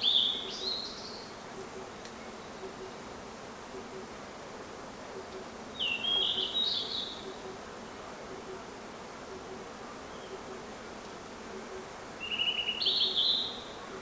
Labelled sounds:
Yellow-rumped Flycatcher (Ficedula zanthopygia)
- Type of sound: song